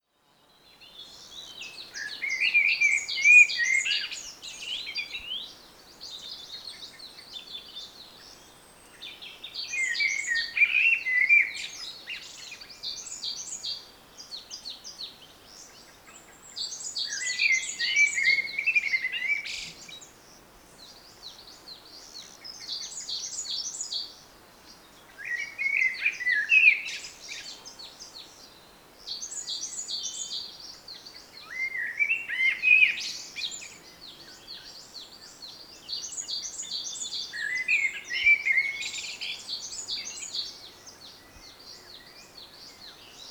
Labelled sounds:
Common Blackbird (Turdus merula)
- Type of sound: song
- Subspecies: mauritanicus
- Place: Ain Draham, Jendouba, Tunisia
- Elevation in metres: 650
- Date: 2015-05-13 18:00